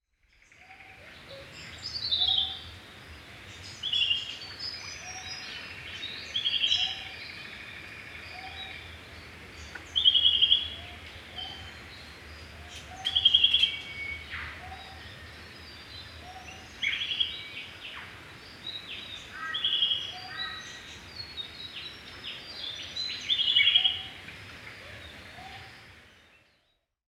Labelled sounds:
Brown Thornbill (Acanthiza pusilla)
- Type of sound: song
- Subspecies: dawsonensis
- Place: Diggings Rd, Eungella, Queensland, Australia
- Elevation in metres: 850
- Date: 2018-09-08 16:30